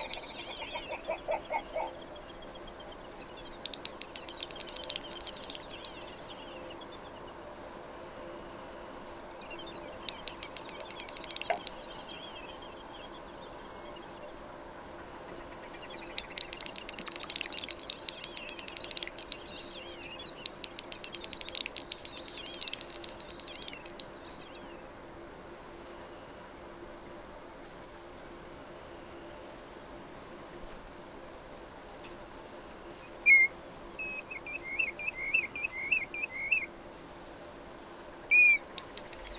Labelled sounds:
Great Snipe (Gallinago media)
- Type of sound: lekking display